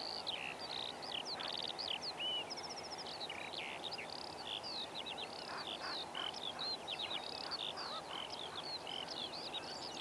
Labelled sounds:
Eurasian Skylark (Alauda arvensis)
- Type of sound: song